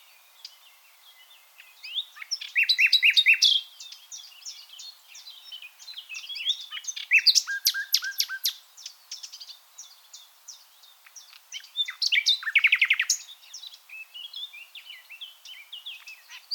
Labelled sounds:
Common Nightingale (Luscinia megarhynchos)
- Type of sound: song